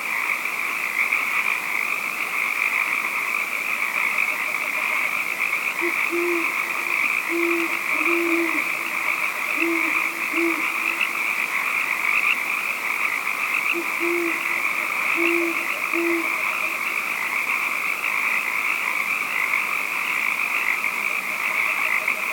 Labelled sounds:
Great Horned Owl (Bubo virginianus)
- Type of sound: song